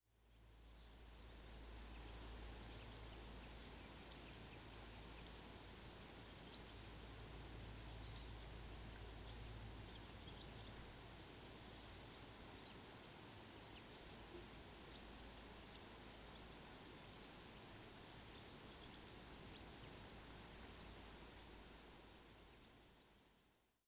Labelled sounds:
Western Yellow Wagtail (Motacilla flava)
- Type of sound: call, flight call
- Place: Robertsfors Ö, Robertsfors Municipality, Västerbottens län, Sweden
- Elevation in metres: 0
- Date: 2023-08-23 05:30